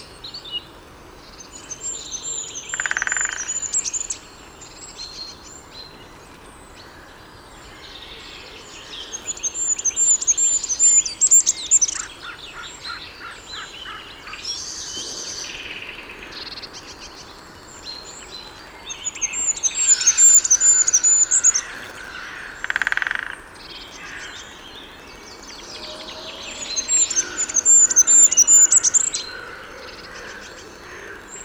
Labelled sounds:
Goldcrest (Regulus regulus)
- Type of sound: song